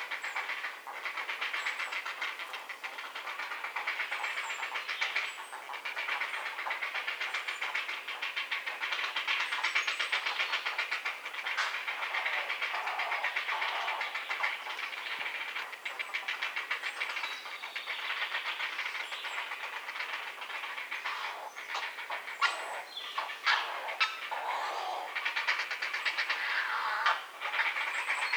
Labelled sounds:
Grey Heron (Ardea cinerea)
- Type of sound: begging call